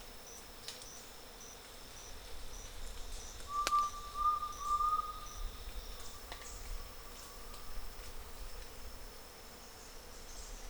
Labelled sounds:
Undulated Tinamou (Crypturellus undulatus)
- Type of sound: song